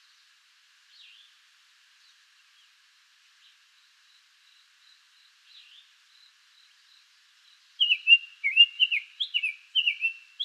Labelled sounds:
Summer Tanager (Piranga rubra)
- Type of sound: song